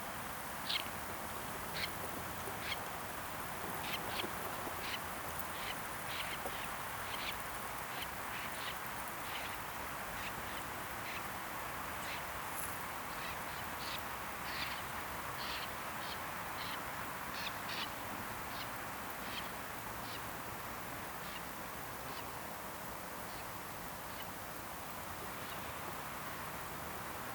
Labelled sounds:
Common Snipe (Gallinago gallinago)
- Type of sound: flight call, nocturnal flight call
- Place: Gif-sur-Yvette, Essonne, Île-de-France, France
- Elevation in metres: 60
- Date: 2020-12-10 17:30